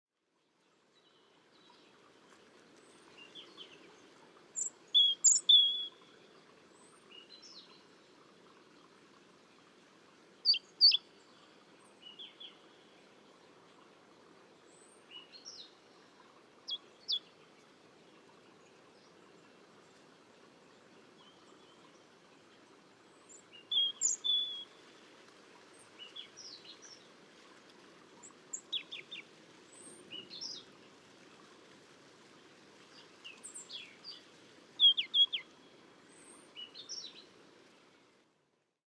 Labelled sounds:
European Robin (Erithacus rubecula)
- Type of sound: song
- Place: Erjos, Tenerife, Canarias, Spain
- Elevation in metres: 1000
- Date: 2016-12-26 08:51